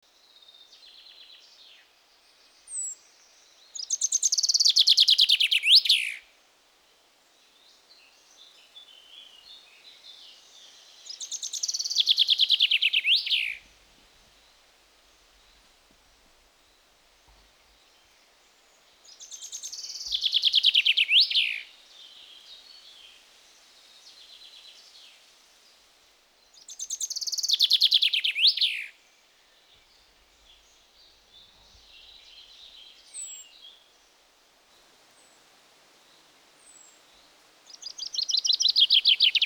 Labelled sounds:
Common Chaffinch (Fringilla coelebs)
- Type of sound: song
- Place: Voulaines-les-Templiers, Côte-d'Or, Burgandy, France
- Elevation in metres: 280
- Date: 1993-05-30 09:30